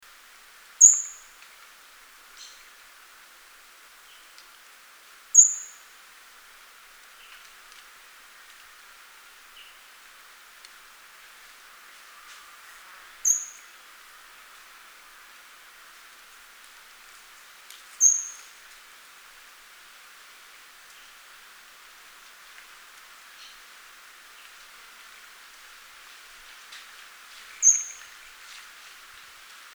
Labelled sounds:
Yellowish Flycatcher (Empidonax flavescens)
- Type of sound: call
- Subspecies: imperturbatus
- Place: Quetzal Camp, El Triunfo, Chiapas, Mexico
- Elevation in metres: 1800
- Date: 2015-03-13 15:17